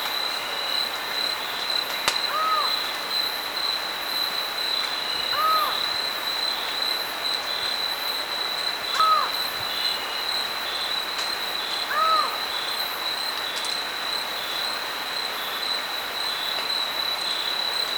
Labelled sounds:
Collared Forest Falcon (Micrastur semitorquatus)
- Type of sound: call